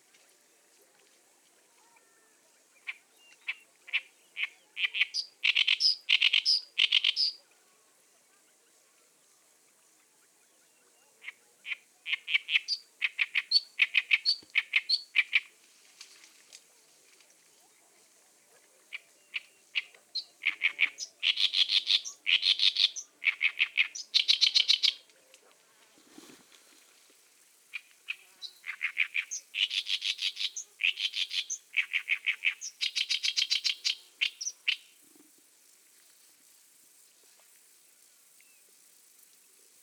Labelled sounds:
Oriental Reed Warbler (Acrocephalus orientalis)
- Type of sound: song